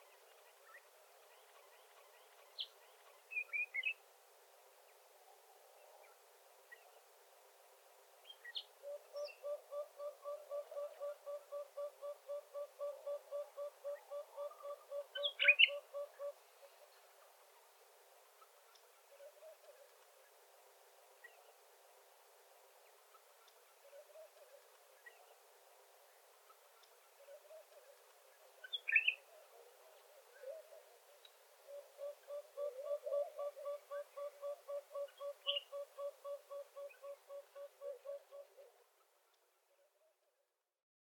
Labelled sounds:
Acacia Pied Barbet (Tricholaema leucomelas)
- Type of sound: call